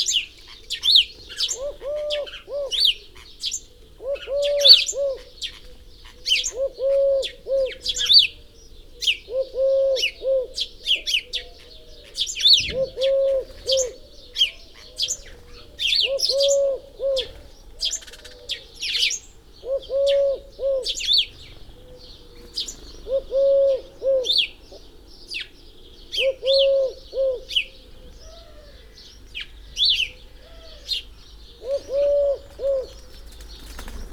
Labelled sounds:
Eurasian Tree Sparrow (Passer montanus)
- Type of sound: call